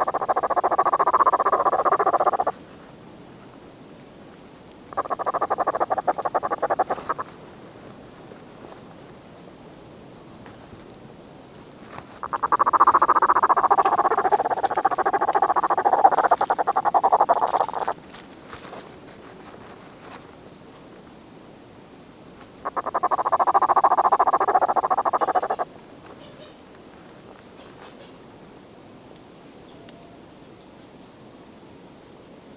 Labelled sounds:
Chatham Petrel (Pterodroma axillaris)
- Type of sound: song
- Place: Rangatira South East Island, Chatham Islands, New Zealand
- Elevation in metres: 30
- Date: 2019-02-07 23:00